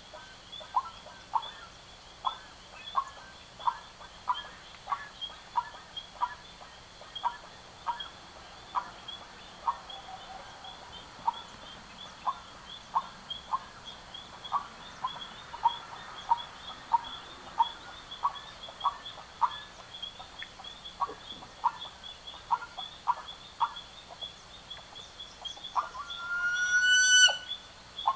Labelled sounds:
Cauca Guan (Penelope perspicax)